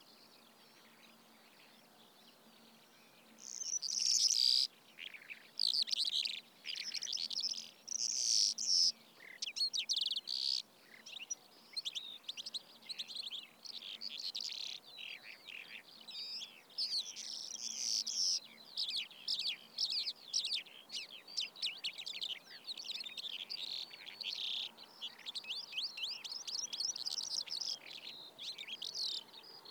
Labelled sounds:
Calandra Lark (Melanocorypha calandra)